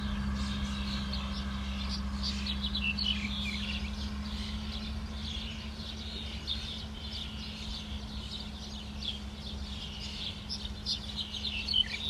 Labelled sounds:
Black-headed Bunting (Emberiza melanocephala)
- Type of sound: song
- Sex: male
- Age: adult
- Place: Dodurga, Ankara, Turkey
- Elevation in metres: 1100
- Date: 2023-06-14 11:30
- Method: in the hand
- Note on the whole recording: High pass filtered